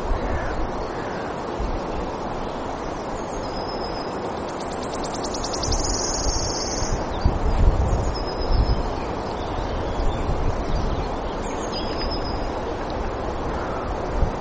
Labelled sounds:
Wood Warbler (Phylloscopus sibilatrix)
- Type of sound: song